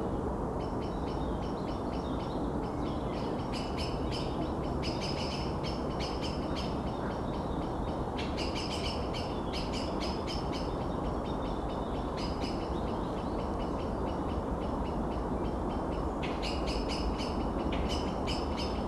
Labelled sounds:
Common Blackbird (Turdus merula)
- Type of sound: song